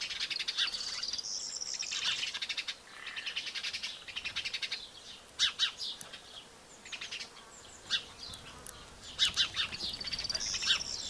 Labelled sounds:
House Sparrow (Passer domesticus)